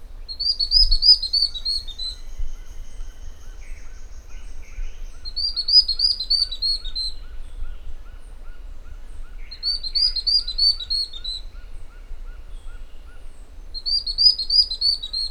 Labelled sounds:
White-bibbed Antbird (Myrmoderus loricatus)
- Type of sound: song